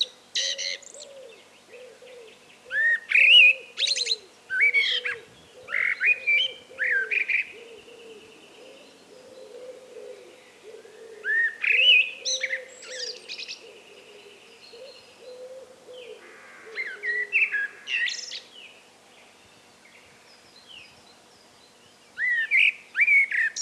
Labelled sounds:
Common Blackbird (Turdus merula)
- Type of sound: song